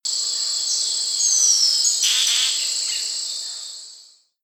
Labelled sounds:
Red-headed Manakin (Ceratopipra rubrocapilla)
- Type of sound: song
- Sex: male
- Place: Reserva Natural Palmarí, Rio Javarí, AM, Brazil
- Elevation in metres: 80
- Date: 2018-09-11 11:00